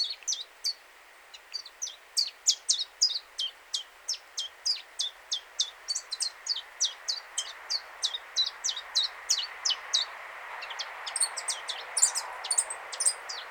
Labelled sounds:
Common Chiffchaff (Phylloscopus collybita)
- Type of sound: subsong